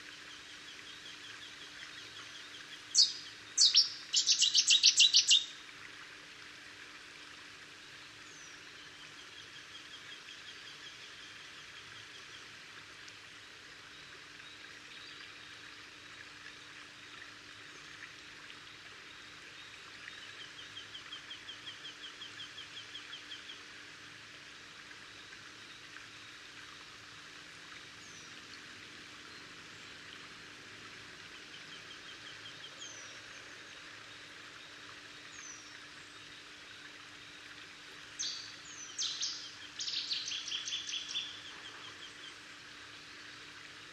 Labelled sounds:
Cetti's Warbler (Cettia cetti)
- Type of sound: song